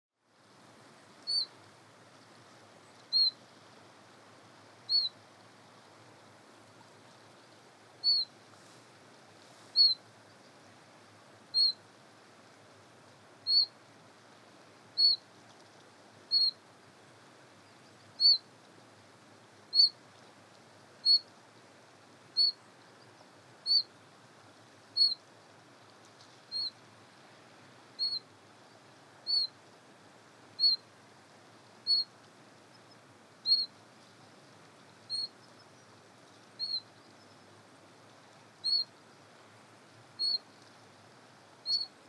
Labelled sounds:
Common Chiffchaff (Phylloscopus collybita)
- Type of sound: call
- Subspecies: tristis
- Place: Björn, Uppland, Sweden
- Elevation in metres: 0
- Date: 2011-09-29 07:45
- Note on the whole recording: Bird was also plumage-wise a tristis. The odd two-syllable call (one but last call on the first fragment) was given right before the bird flew away. The singing in the background is from tape